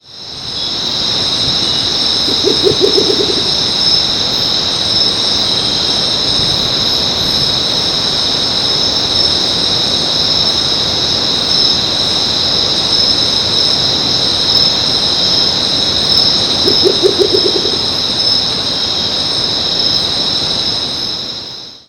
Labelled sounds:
Band-bellied Owl (Pulsatrix melanota)
- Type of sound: song
- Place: Cabaña Kawari, quebrada Piskuyaco. Miraflor (Cauca), Colombia
- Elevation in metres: 700
- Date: 2019-05-03 19:30
- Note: Un individuo vocalizando al interior de bosque